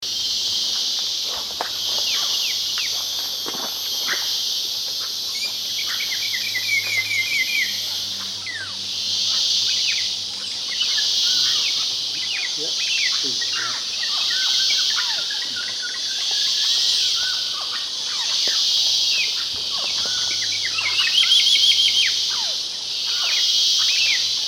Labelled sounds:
Chestnut-headed Oropendola (Psarocolius wagleri)
- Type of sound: song
- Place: La Selva, Sarapiqui, Heredia, Costa Rica
- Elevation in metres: 70
- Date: 2019-07-19 07:00